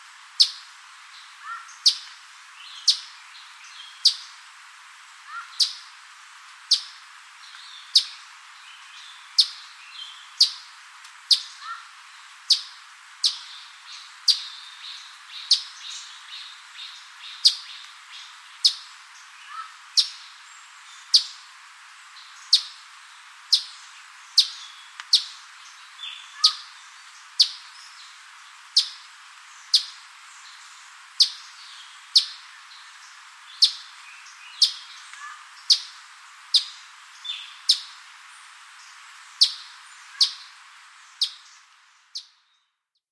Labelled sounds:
Ruby-crowned Tanager (Tachyphonus coronatus)
- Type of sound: call
- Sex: male
- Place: Fazenda Angelim, Ubatuba SP, Brazil
- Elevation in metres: 60
- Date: 2016-09-03 10:00